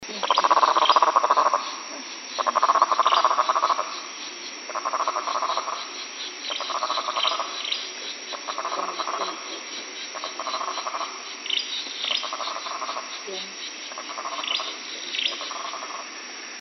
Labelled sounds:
Great Egret (Ardea alba)
- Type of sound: flight call
- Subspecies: modesta
- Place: Tenegang tributary, Lower Kinabatangan River, Sabah, Borneo, Malaysia
- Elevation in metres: 10
- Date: 2014-03-31 07:36